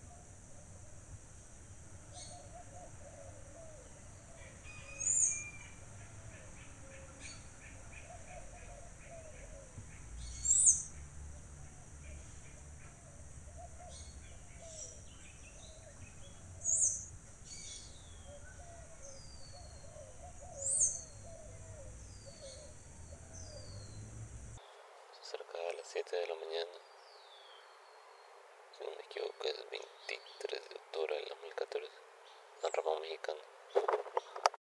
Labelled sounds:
Yellow-winged Tanager (Thraupis abbas)
- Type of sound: call